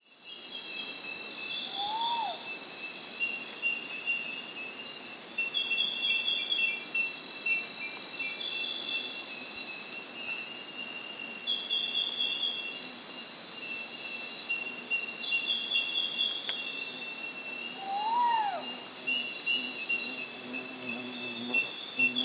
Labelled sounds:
Black-banded Owl (Strix huhula)
- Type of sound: call
- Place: Porto Alegre camp -- Biological Dynamics of Forest Fragments Project, Brazil
- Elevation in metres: 150
- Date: 2018-07-19 05:05